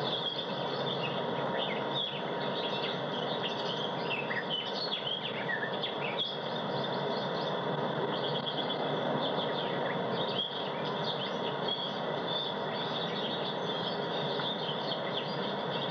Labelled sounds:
Garden Warbler (Sylvia borin)
- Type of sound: song